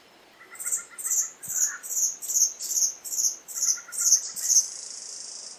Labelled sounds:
Glittering-throated Emerald (Chionomesa fimbriata)
- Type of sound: alarm call
- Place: Cristianópolis, Fazenda Marco Polo - Goiás, Brazil
- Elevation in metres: 800
- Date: 2022-07-08 17:20